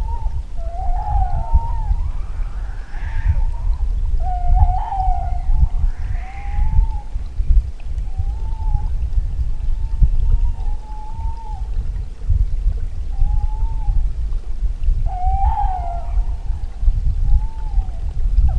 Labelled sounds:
Tawny Owl (Strix aluco)